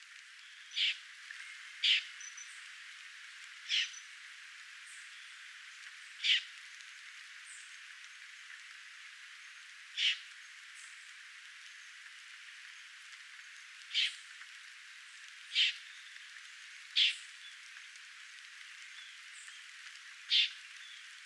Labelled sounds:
Jamaican Tody (Todus todus)
- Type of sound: song
- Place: Ecclesdown Rd, Jamaica
- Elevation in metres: 300
- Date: 2016-03-09 16:30